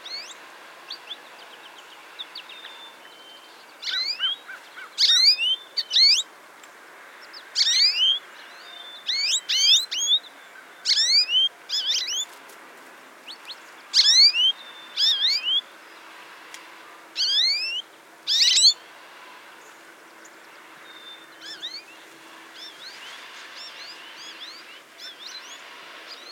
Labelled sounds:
American Goldfinch (Spinus tristis)
- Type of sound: call